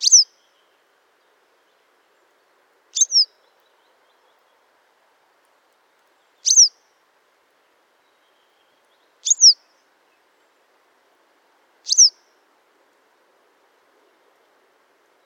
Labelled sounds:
Western Yellow Wagtail (Motacilla flava)